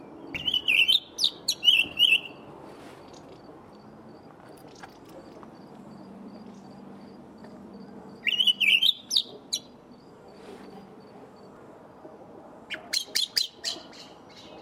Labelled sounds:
Olive Thrush (Turdus olivaceus)
- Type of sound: flight call, song
- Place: Grahamstown, Western District, Eastern Cape, South Africa
- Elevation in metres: 600
- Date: 2018-08-20 18:30
- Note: A thrush heard singing two phrases from a bush after dark in the dusk chorus and the last phrase is a flight call as it flies off to roost for the night. Recorded in late winter